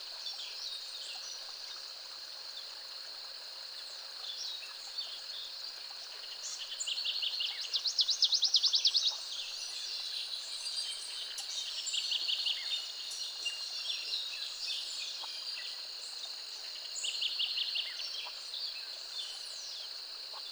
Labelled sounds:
Hooded Yellowthroat (Geothlypis nelsoni)
- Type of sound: song